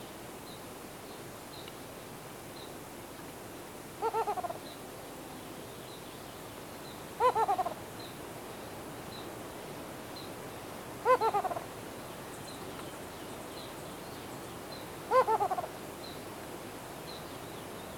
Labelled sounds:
Jocotoco Antpitta (Grallaria ridgelyi)